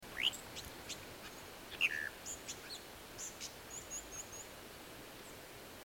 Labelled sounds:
Tasmanian Thornbill (Acanthiza ewingii)
- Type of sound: song
- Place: Middlesex, Kentish Council, Tasmania, Australia
- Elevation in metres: 900
- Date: 2022-04-11 15:30
- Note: Two birds calling from scrub in the discovery park